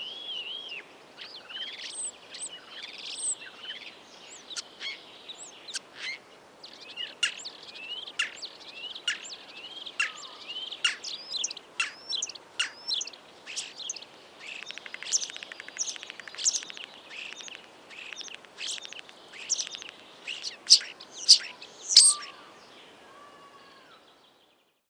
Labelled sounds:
Common Starling (Sturnus vulgaris)
- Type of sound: song